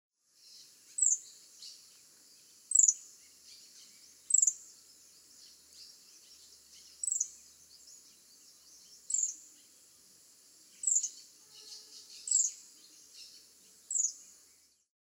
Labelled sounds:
Pale-billed Flowerpecker (Dicaeum erythrorhynchos)